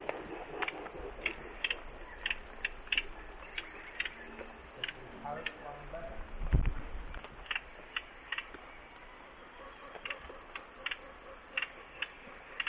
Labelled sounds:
Gray's Grasshopper Warbler (Helopsaltes fasciolatus)
- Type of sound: call, song
- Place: Weda, Central Halmahera, North Maluku, Indonesia
- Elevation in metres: 80
- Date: 2014-09-22 09:00